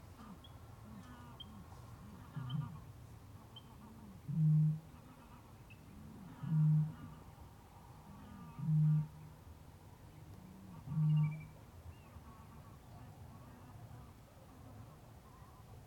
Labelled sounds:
Eurasian Bittern (Botaurus stellaris)
- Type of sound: song
- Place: Gmina Osieczna (near Wojnowice), leszczyński, Wielkopolskie, Poland
- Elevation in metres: 70
- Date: 2021-03-25 18:03
- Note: Lake (57 ha) with reed beds. Recorder Zoom H1n. No edit. The same location and probably the same bird as on XC671993